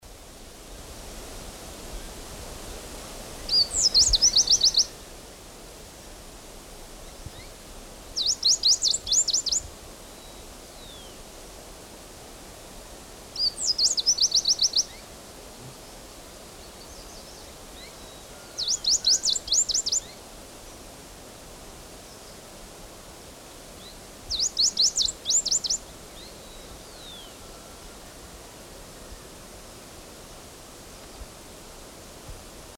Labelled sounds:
Yellow-headed Brushfinch (Atlapetes flaviceps)
- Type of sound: song
- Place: Finca Yerbabuenal (sobre Toche), canon del rio Toche, Tolima, Colombia
- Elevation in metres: 2400
- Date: 1998-06-24 06:20